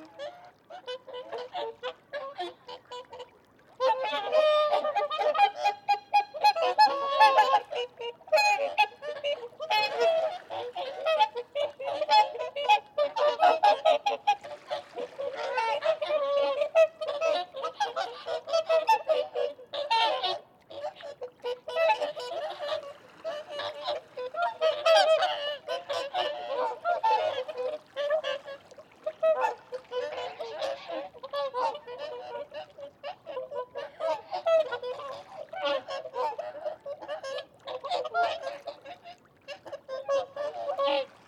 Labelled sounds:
Whooper Swan (Cygnus cygnus)
- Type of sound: call